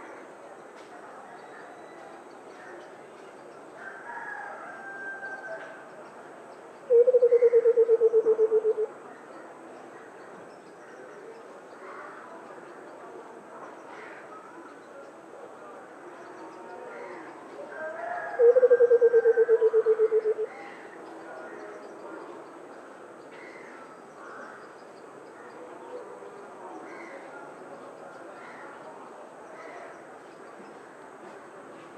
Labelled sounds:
White-browed Coucal (Centropus superciliosus)
- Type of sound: song